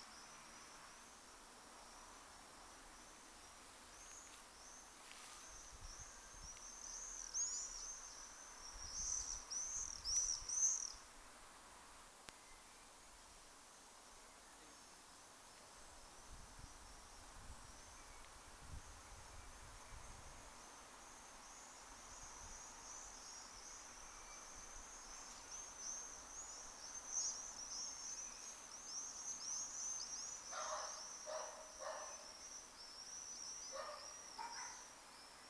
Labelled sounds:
Common Swift (Apus apus)